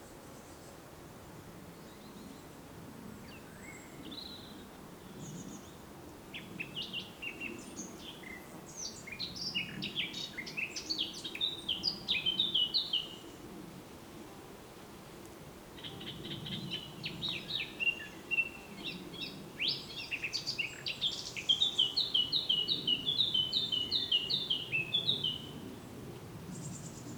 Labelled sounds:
Eurasian Blackcap (Sylvia atricapilla)
- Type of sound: song